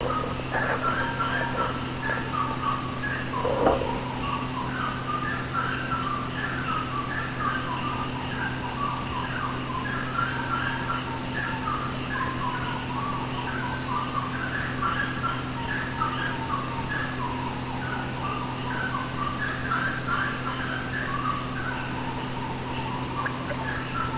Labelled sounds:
Grey-cowled Wood Rail (Aramides cajaneus)
- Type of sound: duet, song
- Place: La Selva Lodge, Sucumbios/Napo, Ecuador
- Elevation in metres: 230
- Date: 1991-02-11